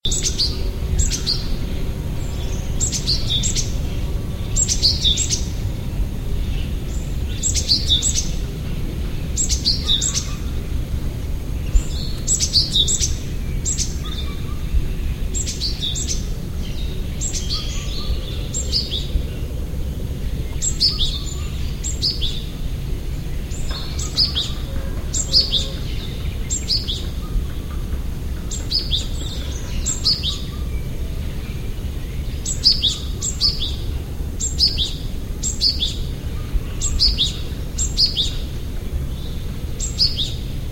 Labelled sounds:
Japanese Tit (Parus minor)
- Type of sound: call
- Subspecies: commixtus
- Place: Hunan province Yueyang Dong Ting Lake, China
- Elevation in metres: 25
- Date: 2010-06-12